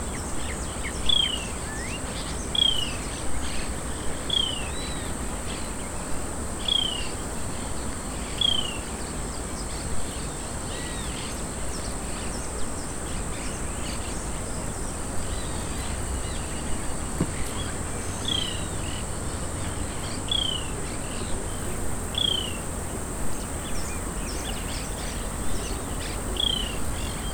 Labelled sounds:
Rufous-sided Crake (Laterallus melanophaius)
- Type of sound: call
- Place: Bosque de los Constituyentes, Rosario, Argentina
- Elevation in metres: 20
- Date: 2024-03-02 09:40